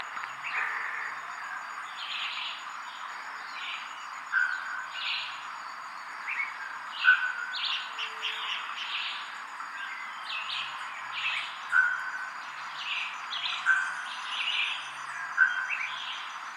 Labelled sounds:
Bare-throated Bellbird (Procnias nudicollis)
- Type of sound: song
- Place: Urussanga, Santa Catarina, Brazil
- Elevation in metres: 160
- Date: 2012-09-27 08:00